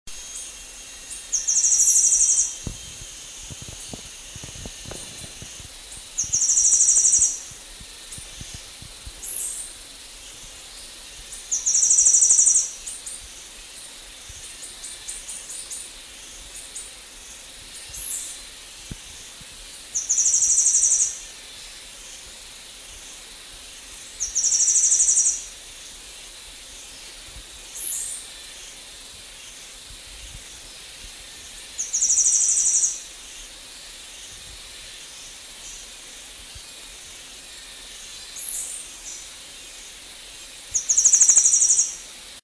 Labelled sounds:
Temminck's Seedeater (Sporophila falcirostris)
- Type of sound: song
- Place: Alto Jequitibá, Minas Gerais, Brazil
- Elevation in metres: 1354
- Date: 2014-03-16 09:30